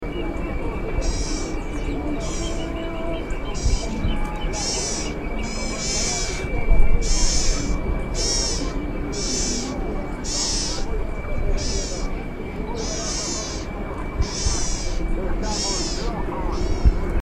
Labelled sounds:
Tropical Gnatcatcher (Polioptila plumbea)
- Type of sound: call?
- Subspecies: maior
- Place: Jaen, Cajamarca, Peru
- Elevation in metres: 500
- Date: 2006-09-17